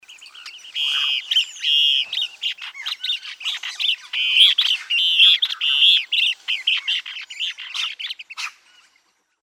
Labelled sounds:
Yellow-bellied Elaenia (Elaenia flavogaster)
- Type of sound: duet
- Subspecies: flavogaster
- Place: Porto Grande, AP. Hotel Sonho Meu, Brazil
- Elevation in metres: 100
- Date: 2000-12-03 10:51
- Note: end of XC103594